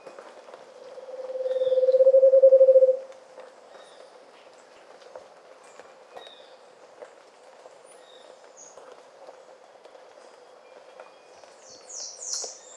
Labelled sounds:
Scaled Antpitta (Grallaria guatimalensis)
- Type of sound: song